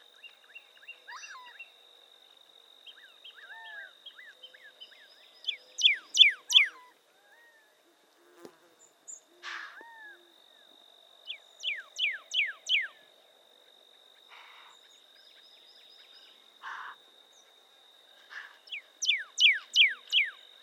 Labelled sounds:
Pyrrhuloxia (Cardinalis sinuatus)
- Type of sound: song